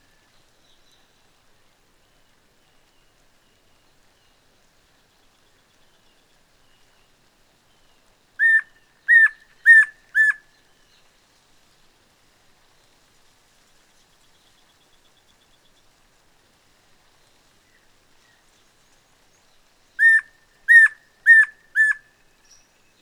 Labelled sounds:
Red-and-white Antpitta (Grallaria erythroleuca)
- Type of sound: song